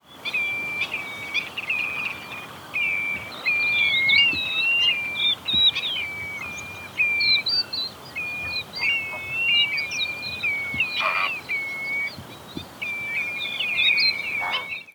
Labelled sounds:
Grey Plover (Pluvialis squatarola)
- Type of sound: call
- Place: Salinas da Ribeira do Almargem, Tavira, Faro, Portugal
- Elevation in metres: 0
- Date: 2022-03-26 18:49